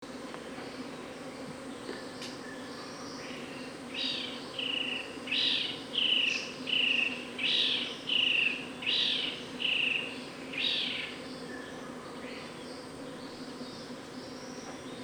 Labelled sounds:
Varied Triller (Lalage leucomela)
- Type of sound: song
- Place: East Barron, Queensland, Australia
- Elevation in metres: 700
- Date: 2011-11-03 14:30